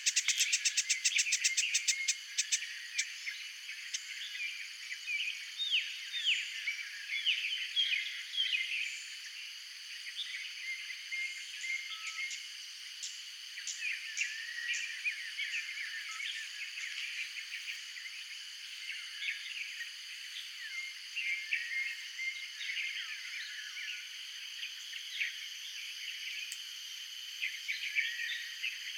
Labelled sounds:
Lanceolated Warbler (Locustella lanceolata)
- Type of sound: call, subsong
- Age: adult
- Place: Kent Ridge Park, Singapore
- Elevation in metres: 50
- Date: 2023-01-20 08:30
- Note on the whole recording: Chacking call at beginning of recording, bird preening silently for most of the recording, before singing a subsong at end of recording (1:46)